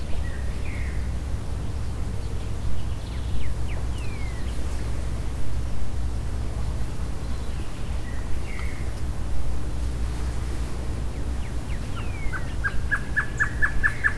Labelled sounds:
Great Antshrike (Taraba major)
- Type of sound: song